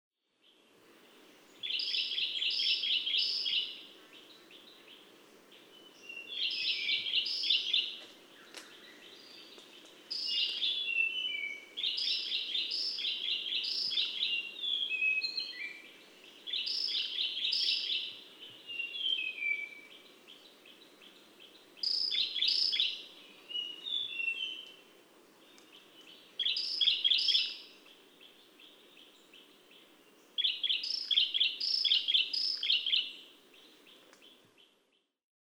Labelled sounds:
Bar-throated Apalis (Apalis thoracica)
- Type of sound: song
- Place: Chowo forest, Nyika NP, Zambia
- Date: 2017-12-09 09:15
- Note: Duet with female rattle